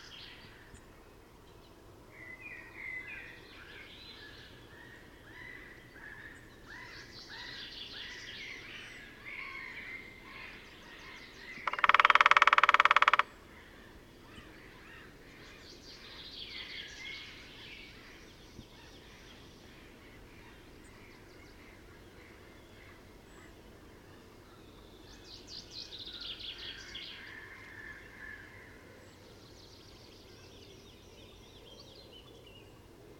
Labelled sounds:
Lesser Spotted Woodpecker (Dryobates minor)